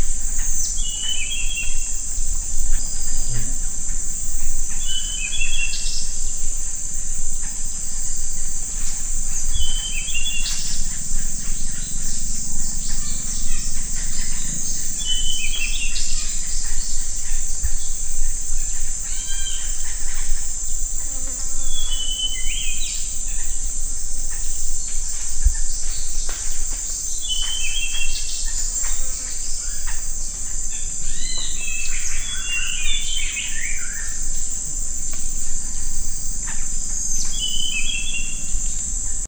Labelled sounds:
Sulawesi Blue Flycatcher (Cyornis omissus)